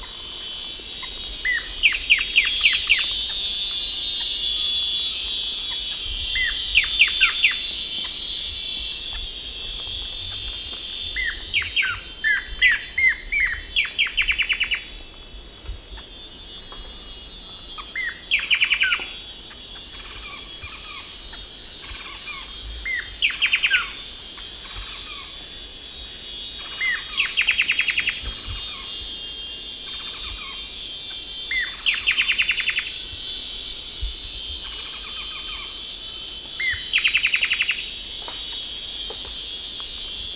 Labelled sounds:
Blackish Antbird (Cercomacroides nigrescens)
- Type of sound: song
- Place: Noel Kempff Mercado National Park, Los Fierros, Bolivia
- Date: 2002-10-28 05:18
- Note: Perch height 1 to 3 m. Distance to mike: 8 m. male and female songs, approximans. Habitat: Evergreen lowland forest, Terra firme forest. Ref: NKM01B89